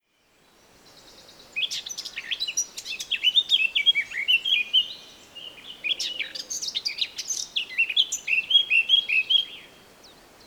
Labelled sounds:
Eurasian Blackcap (Sylvia atricapilla)
- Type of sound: song
- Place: Rochefort-Samson, Drôme, Rhône-Alpes, France
- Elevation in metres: 460
- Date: 2015-06-21 09:30